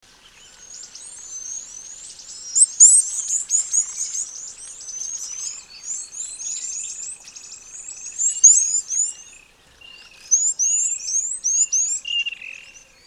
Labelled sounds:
Red-cheeked Cordon-bleu (Uraeginthus bengalus)
- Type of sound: call
- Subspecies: bengalus
- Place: Gambela, trail from the Metu road to the Baro River, Ethiopia
- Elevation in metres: 460
- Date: 2014-12-14 13:50
- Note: calls from flock of birds low in dense growth along a road, adjacent to disturbed secondary woodland